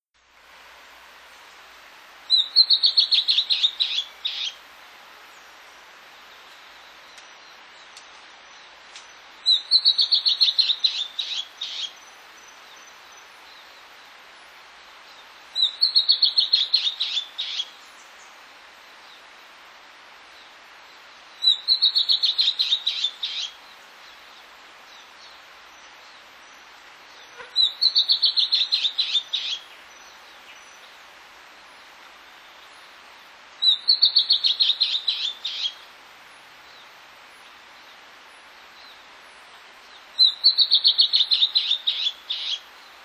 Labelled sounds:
Bertoni's Antbird (Drymophila rubricollis)
- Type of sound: song
- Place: Pé da Serra, Ubatuba, São Paulo, Brazil
- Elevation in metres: 170
- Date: 2016-02-19 09:45